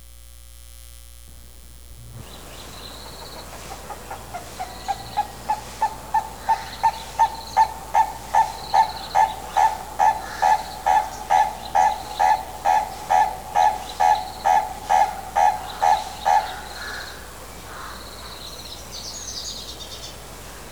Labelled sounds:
Purple-crested Turaco (Gallirex porphyreolophus)
- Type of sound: song
- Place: Highlands, Harare, Zimbabwe
- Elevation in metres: 1500
- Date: 1996-01-11 07:00